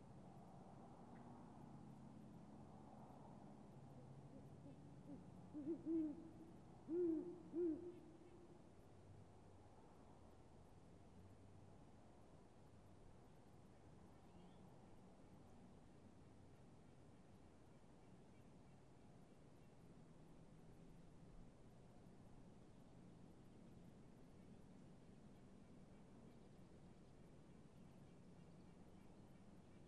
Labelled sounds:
Great Horned Owl (Bubo virginianus)
- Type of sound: call